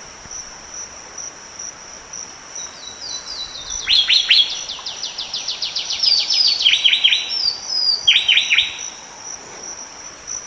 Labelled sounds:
Bay Wren (Cantorchilus nigricapillus)
- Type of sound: song